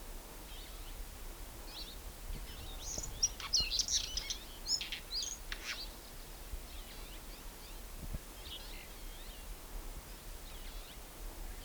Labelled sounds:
Przevalski's Redstart (Phoenicurus alaschanicus)
- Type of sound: song
- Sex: male
- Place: Haixi, Qinghai, China
- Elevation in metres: 3900
- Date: 2013-06-05 09:15
- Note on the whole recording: Approx. location